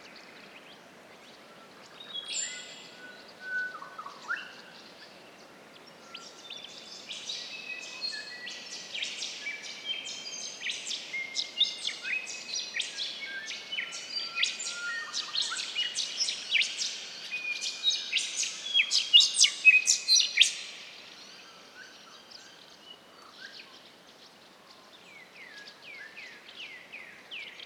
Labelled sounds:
Rufous Songlark (Cincloramphus mathewsi)